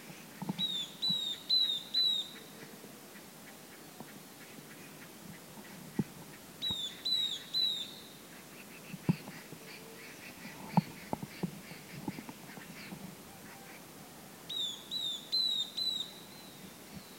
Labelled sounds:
Southern Beardless Tyrannulet (Camptostoma obsoletum)
- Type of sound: song